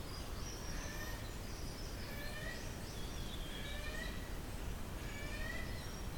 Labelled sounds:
Black-billed Mountain Toucan (Andigena nigrirostris)
- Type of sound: song
- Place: Gambita, Santander, Colombia
- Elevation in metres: 2400
- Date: 2019-02-01 08:20